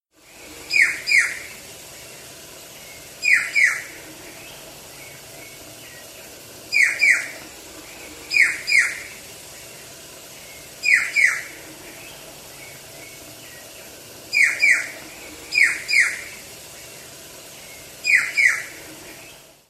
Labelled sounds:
Black-chested Jay (Cyanocorax affinis)
- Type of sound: song
- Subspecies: affinis
- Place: Eco Hotel Los Lagos, Marsella, Risaralda, Colombia
- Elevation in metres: 1600
- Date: 2018-07-10 12:30